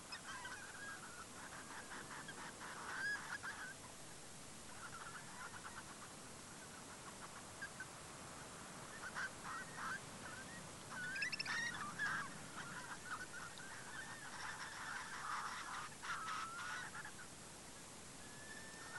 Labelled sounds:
Eurasian Whimbrel (Numenius phaeopus)
- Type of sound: chatter